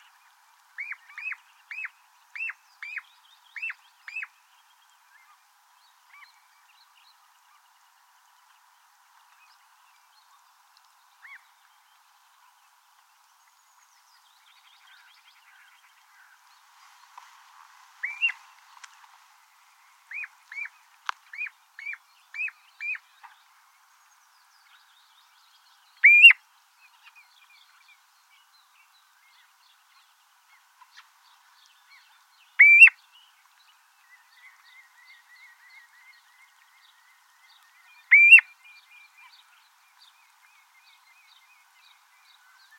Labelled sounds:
Common Ringed Plover (Charadrius hiaticula)